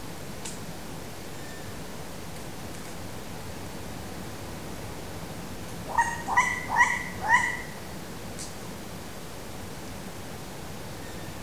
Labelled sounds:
Long-eared Owl (Asio otus)
- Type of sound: call